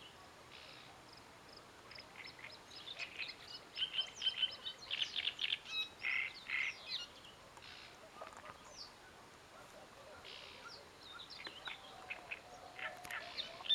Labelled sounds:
Great Reed Warbler (Acrocephalus arundinaceus)
- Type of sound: song